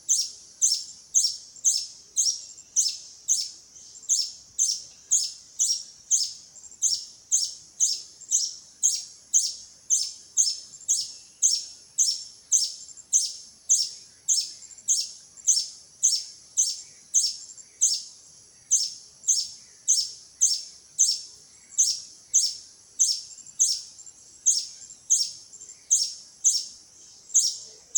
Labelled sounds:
Long-billed Hermit (Phaethornis longirostris)
- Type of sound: song